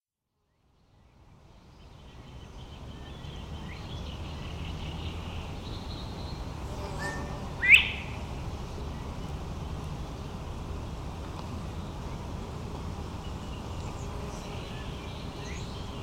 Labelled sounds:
Northern Bobwhite (Colinus virginianus)
- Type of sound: song
- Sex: male
- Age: adult
- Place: Lonate Pozzolo, Provincia di Varese, Lombardia, Italy
- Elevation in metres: 190
- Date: 2021-05-16 11:43